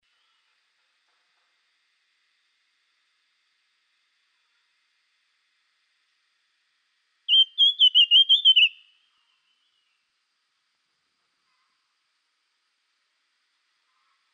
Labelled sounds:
Dusky Fulvetta (Schoeniparus brunneus)
- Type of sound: call, song
- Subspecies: weigoldi
- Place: Wannian Temple, Emei Shan, Leshan Shi, Sichuan Sheng, China
- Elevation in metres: 1500
- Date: 2007-06-21 17:00